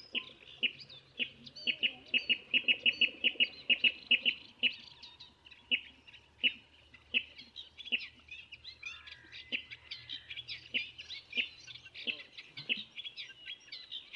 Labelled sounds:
Water Rail (Rallus aquaticus)